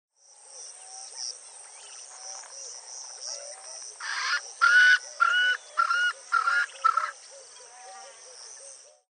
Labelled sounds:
Swainson's Spurfowl (Pternistis swainsonii)
- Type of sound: call
- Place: Nylsvley Nature Reserve, Limpopo, South Africa
- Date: 2013-02-02 17:00